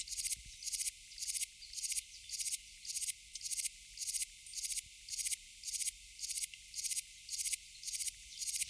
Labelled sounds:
Platycleis sabulosa
- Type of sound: calling song
- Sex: male
- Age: adult
- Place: Gerona, above Arbucias, Spain
- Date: 1979-09-10 11:00
- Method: studio recording
- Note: Filename: plsa7903.wav; tape no.: U14r